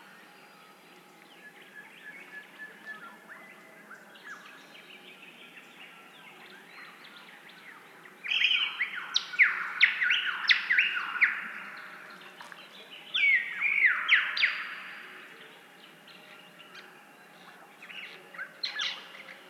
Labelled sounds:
Superb Lyrebird (Menura novaehollandiae)
- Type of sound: song